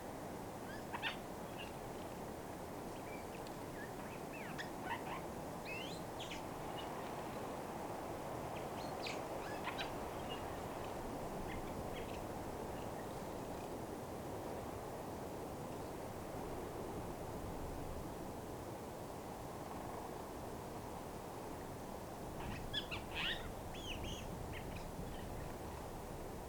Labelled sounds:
Siberian Jay (Perisoreus infaustus)